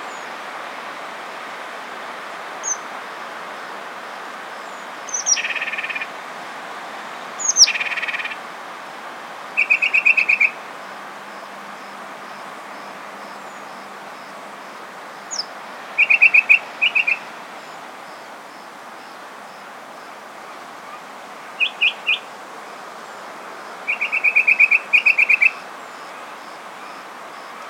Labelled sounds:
Ashy Tit (Melaniparus cinerascens)
- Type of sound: call